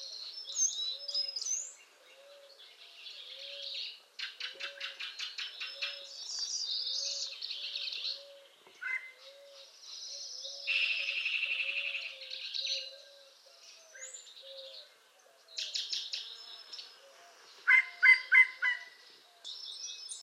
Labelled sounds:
Yellow-breasted Chat (Icteria virens)
- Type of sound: song